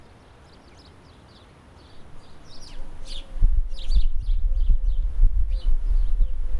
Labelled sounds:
House Sparrow (Passer domesticus)
- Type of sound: call
- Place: Espirat, Puy-de-Dôme, Auvergne-Rhône-Alpes, France
- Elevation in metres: 340
- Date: 2019-11-17 08:00